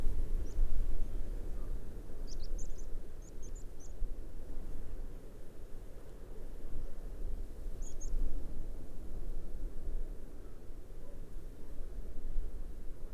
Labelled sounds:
Meadow Pipit (Anthus pratensis)
- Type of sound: call, flight call
- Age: adult
- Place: Ryedale District (near Helperthorpe), North Yorkshire, England, United Kingdom
- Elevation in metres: 100
- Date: 2020-09-05 07:56
- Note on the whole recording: Meadow pipit call ... dpa 4060s in parabolic to MixPre3 ... not edited ... background noise